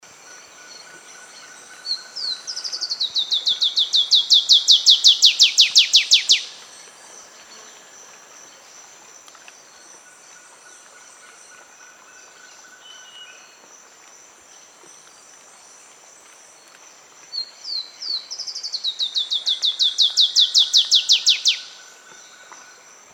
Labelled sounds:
Buff-rumped Warbler (Myiothlypis fulvicauda)
- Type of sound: song
- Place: Reserva Río Claro, Colombia
- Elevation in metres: 320
- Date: 2013-03-29